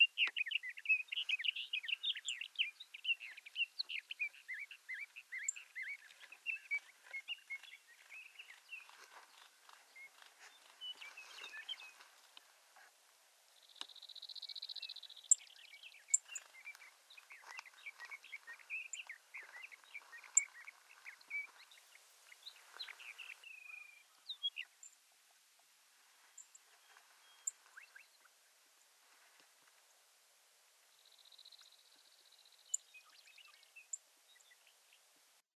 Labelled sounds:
Sagebrush Sparrow (Artemisiospiza nevadensis)